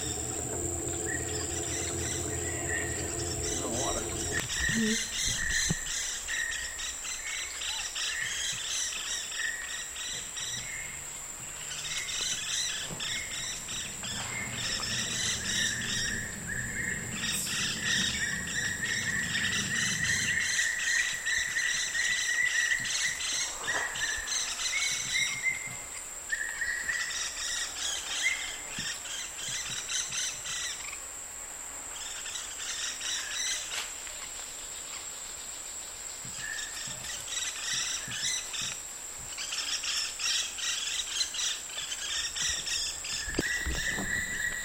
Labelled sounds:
Buff-necked Woodpecker (Meiglyptes tukki)
- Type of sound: call